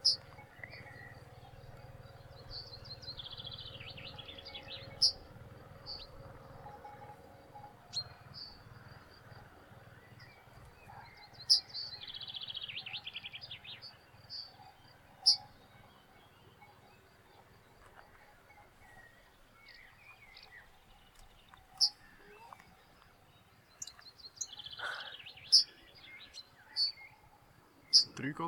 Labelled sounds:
Yellowhammer (Emberiza citrinella)
- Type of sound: call